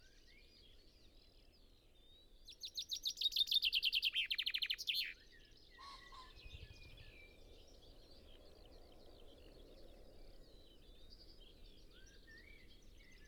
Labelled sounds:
Common Chaffinch (Fringilla coelebs)
- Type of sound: song
- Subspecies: coelebs
- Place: Ryedale District, (near Weaverthorpe), North Yorkshire, England, United Kingdom
- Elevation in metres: 100
- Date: 2019-05-16 05:38